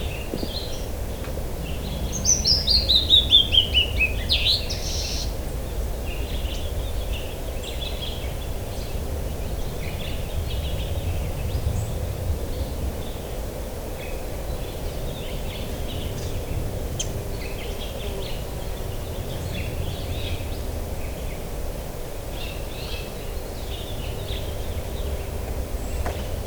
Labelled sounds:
Canyon Wren (Catherpes mexicanus)
- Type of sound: call, song
- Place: Botanical Garden UNAM, Mexico
- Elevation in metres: 2300
- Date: 2021-03-13 08:00
- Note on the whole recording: mic parabòlico ma1len 13" en Tascam DR-40X